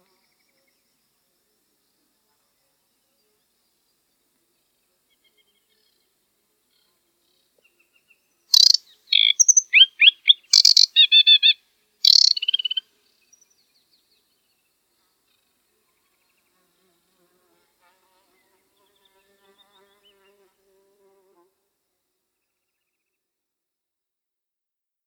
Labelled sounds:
Aquatic Warbler (Acrocephalus paludicola)
- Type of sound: song